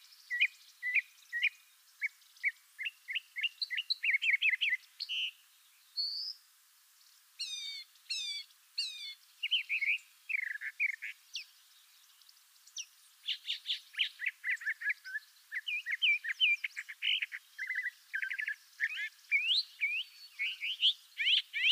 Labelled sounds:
Northern Mockingbird (Mimus polyglottos)
- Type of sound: song